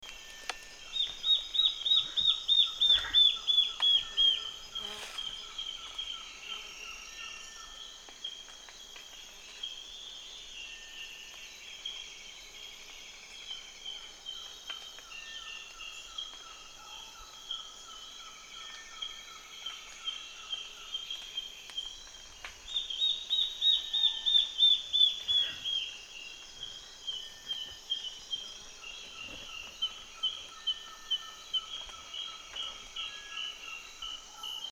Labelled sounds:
Black-faced Antbird (Myrmoborus myotherinus)
- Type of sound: song
- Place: Carauari, State of Amazonas, Brazil
- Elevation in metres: 110
- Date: 2019-08-29 08:00